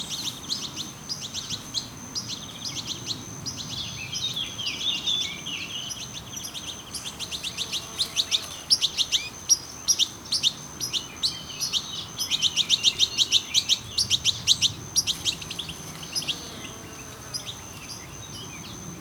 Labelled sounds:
European Goldfinch (Carduelis carduelis)
- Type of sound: call
- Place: Santiago (near Tavira), Tavira, Faro, Portugal
- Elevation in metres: 10
- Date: 2019-07-10 11:18